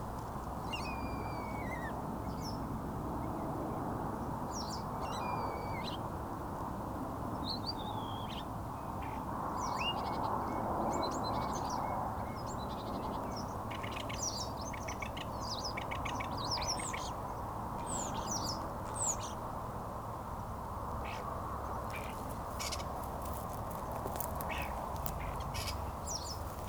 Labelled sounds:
Common Starling (Sturnus vulgaris)